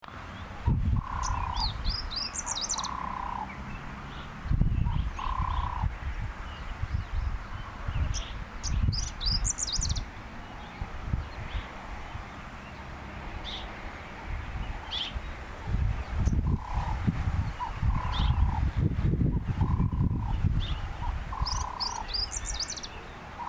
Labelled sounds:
White-bellied Sunbird (Cinnyris talatala)
- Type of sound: song
- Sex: male
- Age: adult
- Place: Oliewenhuis, Bloemfontein, Free State, South Africa
- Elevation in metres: 1500
- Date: 2019-11-06 06:30